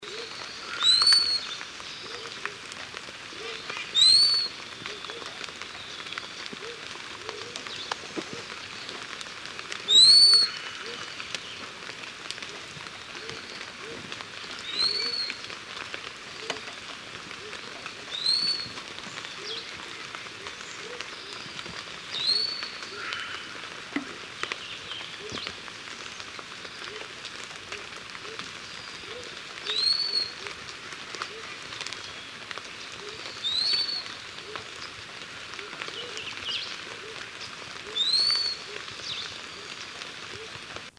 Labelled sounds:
Plumbeous-backed Thrush (Turdus reevei)
- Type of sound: call
- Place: Loja: Tambo Negro 10 km E Macará, Ecuador
- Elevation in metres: 650
- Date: 1991-02-04